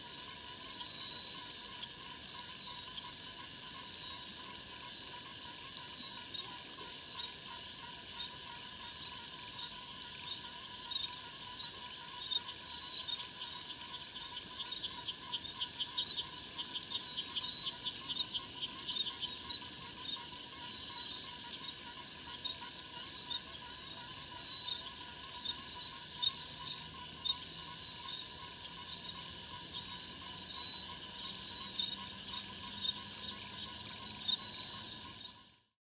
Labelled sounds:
Desert Froglet (Crinia deserticola)
- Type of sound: advertisement call